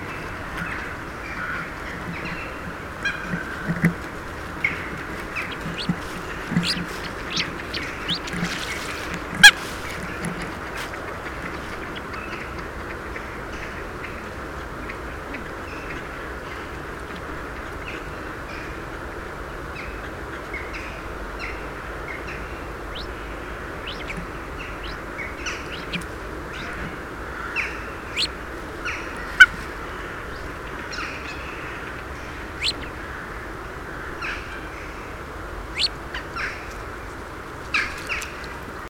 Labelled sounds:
Mandarin Duck (Aix galericulata)
- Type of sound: song